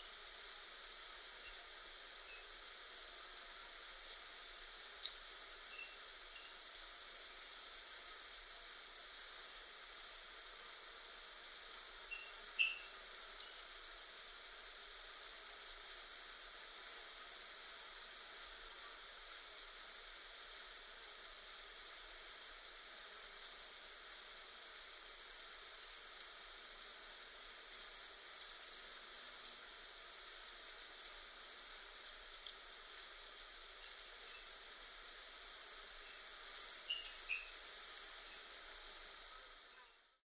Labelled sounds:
Barred Fruiteater (Pipreola arcuata)
- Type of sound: song